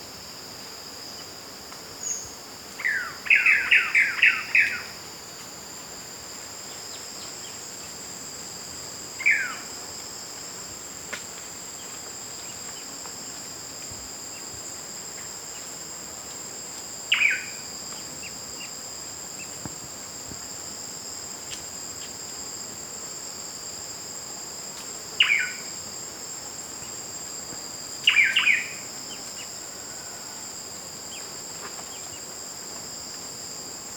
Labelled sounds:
Yungas Manakin (Chiroxiphia boliviana)
- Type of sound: call